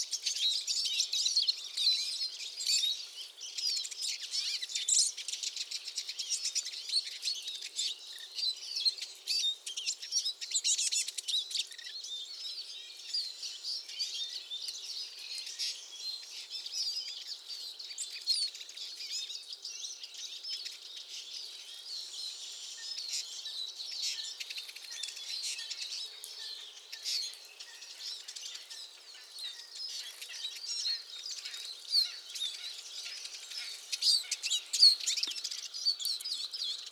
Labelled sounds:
Eurasian Siskin (Spinus spinus)